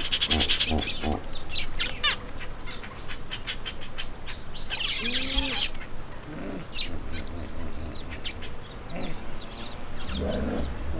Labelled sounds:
Southern Brown-throated Weaver (Ploceus xanthopterus)
- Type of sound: call